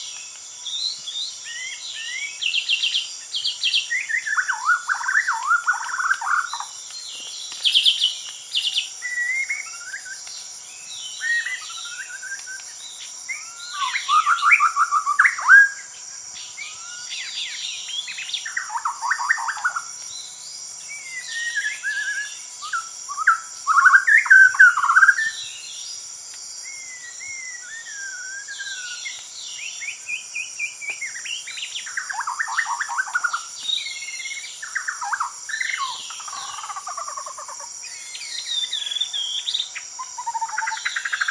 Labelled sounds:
White-crowned Shama (Copsychus stricklandii)
- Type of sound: song